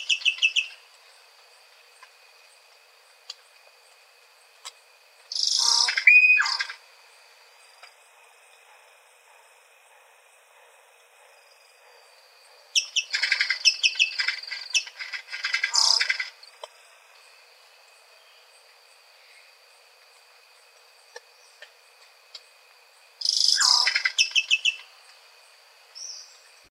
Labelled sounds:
Vogelkop Bowerbird (Amblyornis inornata)